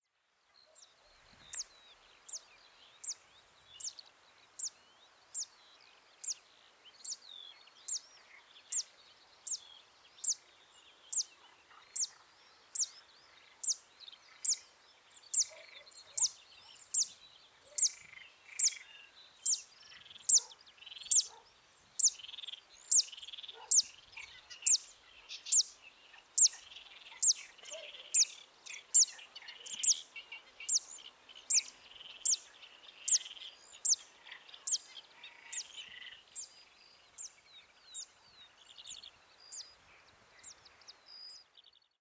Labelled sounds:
Zitting Cisticola (Cisticola juncidis)
- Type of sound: song
- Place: Bergantiños (near Laxe), A Coruña, Galicia, Spain
- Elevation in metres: 0
- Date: 2017-07-05 08:00